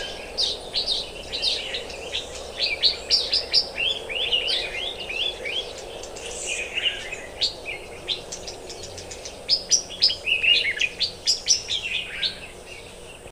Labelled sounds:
Red-faced Cisticola (Cisticola erythrops)
- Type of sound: call